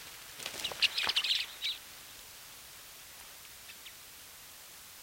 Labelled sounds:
Grey-crowned Rosy Finch (Leucosticte tephrocotis)
- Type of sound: call
- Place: Babb, Glacier County, Montana, United States
- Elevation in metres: 1600
- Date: 2017-10-27 17:00